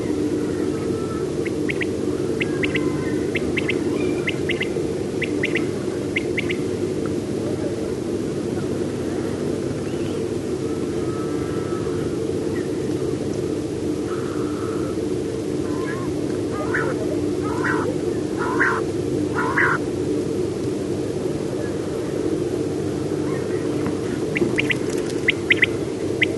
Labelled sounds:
Common Quail (Coturnix coturnix)